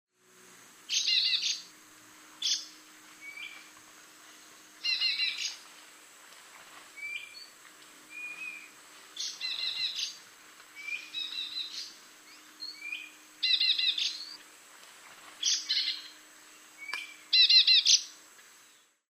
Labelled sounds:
Orange-bellied Euphonia (Euphonia xanthogaster)
- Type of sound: call
- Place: Matraca trail, Inirida, Guainia, Colombia
- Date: 2021-11-20 16:30